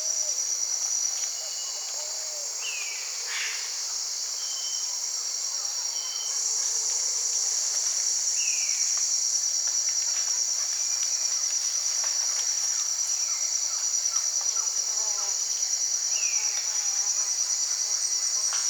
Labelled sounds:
Brown Nunlet (Nonnula brunnea)
- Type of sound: song